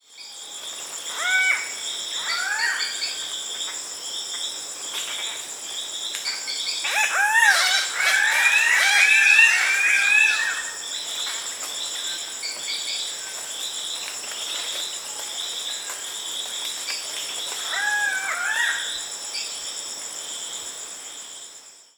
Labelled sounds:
Guianan Cock-of-the-rock (Rupicola rupicola)
- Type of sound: call, song
- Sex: male
- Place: Sentier des Coqs de roche, Roura, French Guiana
- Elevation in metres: 260
- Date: 2020-01-18 16:00
- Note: At lek